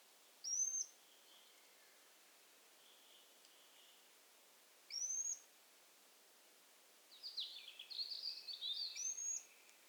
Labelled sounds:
Eurasian Pygmy Owl (Glaucidium passerinum)
- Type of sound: call
- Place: Stolowe Mts. National Park, Kłodzko County, Lower Silesian Voivodeship, Poland
- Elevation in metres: 700
- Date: 2020-04-28 20:30